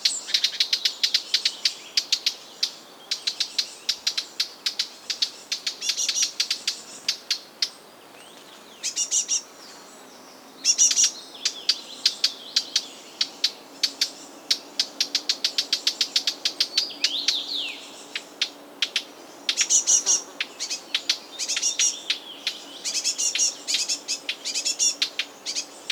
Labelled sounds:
Eurasian Blackcap (Sylvia atricapilla)
- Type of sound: alarm call